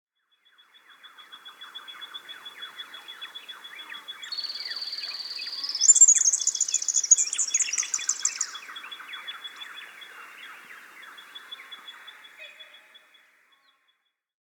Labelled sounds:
Superb Fairywren (Malurus cyaneus)
- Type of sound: song
- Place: Dunn's Swamp, Wollemi National Park, New South Wales, Australia
- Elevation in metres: 650
- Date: 2020-06-30 07:30